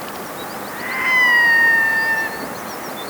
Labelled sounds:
Red-throated Loon (Gavia stellata)
- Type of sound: call
- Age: adult
- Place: Melt Ponds north of Oil Spill Hill, United States
- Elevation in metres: 360
- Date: 2023-05-29 09:00